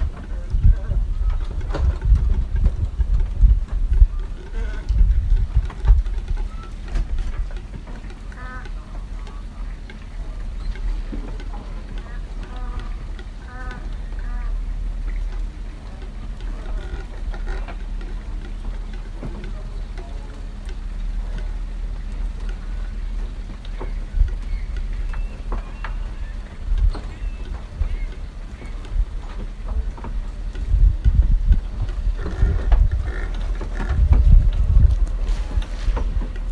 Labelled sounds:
Double-crested Cormorant (Nannopterum auritum)
- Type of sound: call